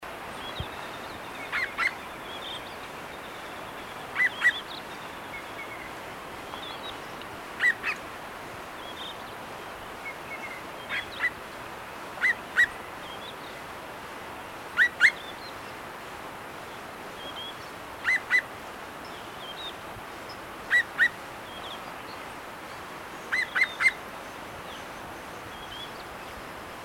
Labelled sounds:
Blackish Tapaculo (Scytalopus latrans)
- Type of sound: call
- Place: Zamora-Chinchipe: camp on Ventanilla-Christopher Parson trail, Reserva Tapichalaca, Ecuador
- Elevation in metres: 2750
- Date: 2005-08-31 18:20